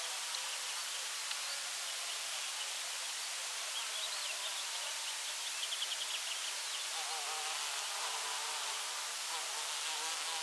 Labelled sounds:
Western Black-eared Wheatear (Oenanthe hispanica)